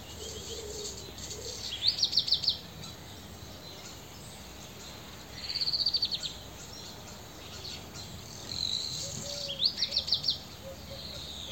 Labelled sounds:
Black Redstart (Phoenicurus ochruros)
- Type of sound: song